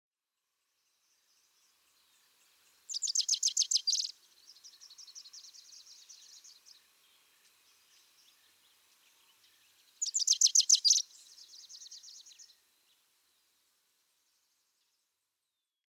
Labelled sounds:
Rufous-crowned Sparrow (Aimophila ruficeps)
- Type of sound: song
- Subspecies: australis
- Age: adult
- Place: Monte Albán, Santa Cruz Xoxocotlán, Oaxaca, Mexico
- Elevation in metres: 1900
- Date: 2013-08-12 15:02